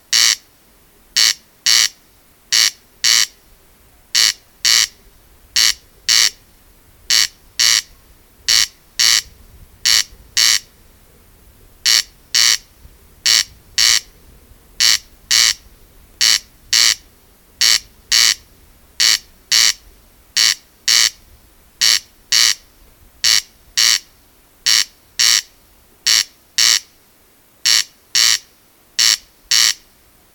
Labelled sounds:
Corn Crake (Crex crex)
- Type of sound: song
- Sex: male
- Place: Verrayes (near Lauzon), Valle d'Aosta, Valle d'Aosta, Italy
- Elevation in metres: 1500
- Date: 2020-07-16 23:37